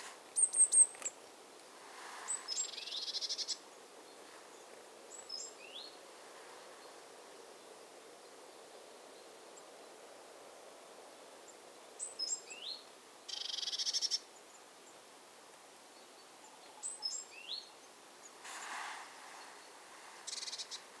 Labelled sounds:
Great Tit (Parus major)
- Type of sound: alarm call, call, song
- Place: Chania, Crete, Crete Region, Greece
- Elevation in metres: 550
- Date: 2019-02-23 11:03